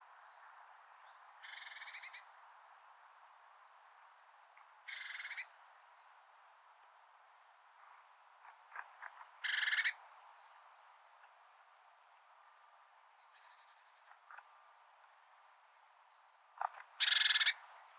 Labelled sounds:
Great Tit (Parus major)
- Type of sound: call
- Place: Siebentischwald, Augsburg, Bavarian Swabia, Bavaria, Germany
- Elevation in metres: 500
- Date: 2015-01-22 12:00
- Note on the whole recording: -from 0:09>all 'alarm call' -- 0:31,0:53>'warning call' -- from 1:20 farer apart>changing mix of 'alarm' & 'warning call' in mixed forest - sound was trapped - For all improvement suggestions of this Bird I would be obliged!